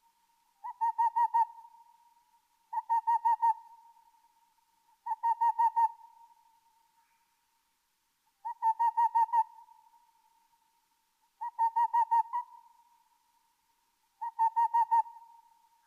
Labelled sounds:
Boreal Owl (Aegolius funereus)
- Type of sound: song